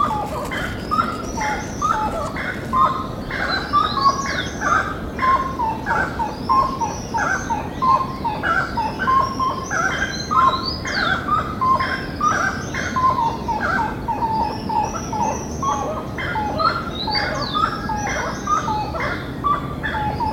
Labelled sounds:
Grey-cowled Wood Rail (Aramides cajaneus)
- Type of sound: duet